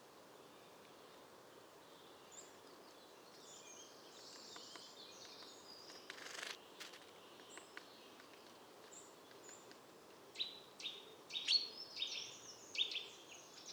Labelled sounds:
Common Chaffinch (Fringilla coelebs)
- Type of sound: song